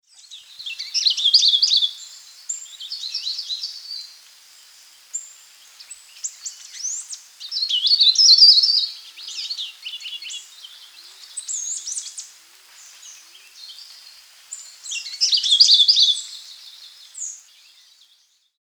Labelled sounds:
Lompobattang Leaf Warbler (Phylloscopus sarasinorum)
- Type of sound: song
- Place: Lore Lindu National Park, Sulawesi, Indonesia
- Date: 1999-09-14